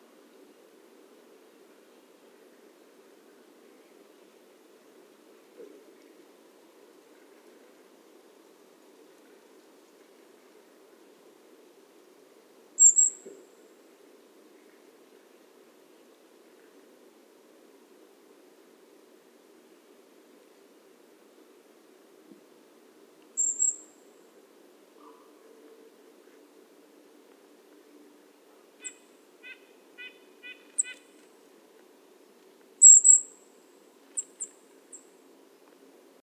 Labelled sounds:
Golden-crowned Kinglet (Regulus satrapa)
- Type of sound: call